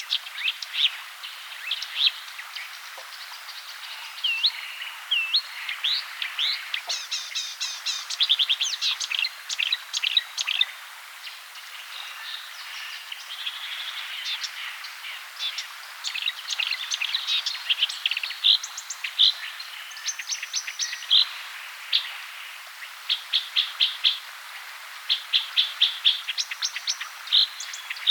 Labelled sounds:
Marsh Warbler (Acrocephalus palustris)
- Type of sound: song